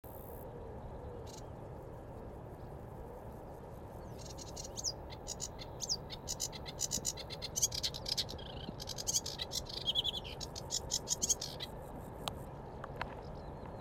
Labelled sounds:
Sedge Warbler (Acrocephalus schoenobaenus)
- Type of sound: song
- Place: Mykolaivs'kyi district, Lviv Oblast, Ukraine
- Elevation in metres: 240
- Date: 2018-06-11 22:00